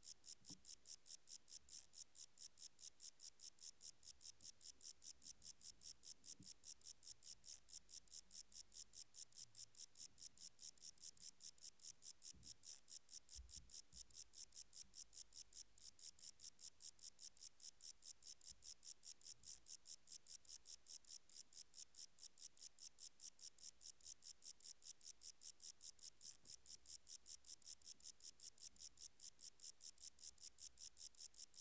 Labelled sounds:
Metrioptera saussuriana
- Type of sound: calling song